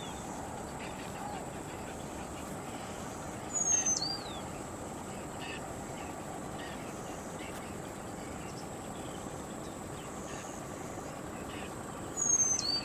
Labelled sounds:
Black-headed Penduline Tit (Remiz macronyx)
- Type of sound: song